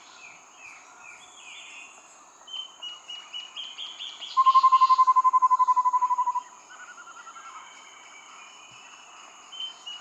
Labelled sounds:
Amazonian Pygmy Owl (Glaucidium hardyi)
- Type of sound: song